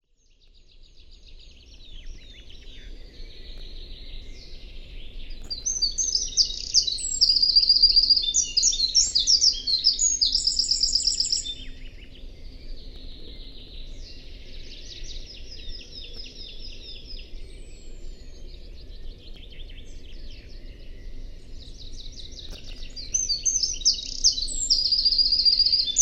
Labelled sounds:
Eurasian Wren (Troglodytes troglodytes)
- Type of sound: song
- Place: Bergaholm, Salem Municipality, Stockholms län, Sweden
- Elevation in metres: 40
- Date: 2020-05-26 03:30